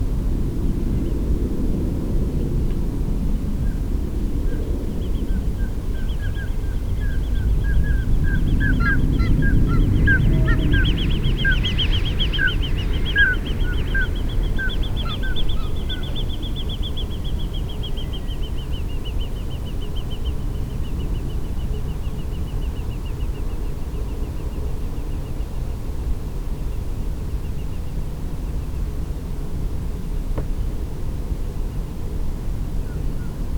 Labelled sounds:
Common Scoter (Melanitta nigra)
- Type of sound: nocturnal flight call, female nfc, male nfc, wing-noise
- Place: Eaton Bray, Central Bedfordshire, England, United Kingdom
- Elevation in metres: 100
- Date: 2019-03-28 23:26